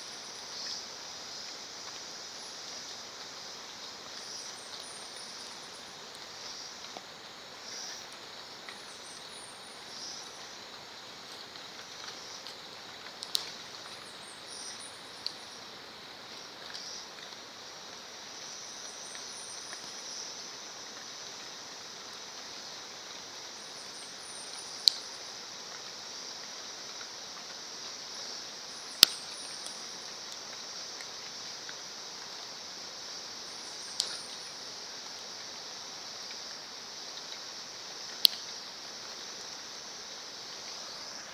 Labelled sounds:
Black-headed Brushfinch (Arremon atricapillus)
- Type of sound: song